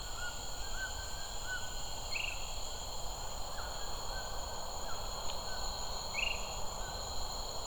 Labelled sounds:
Short-crested Flycatcher (Myiarchus ferox)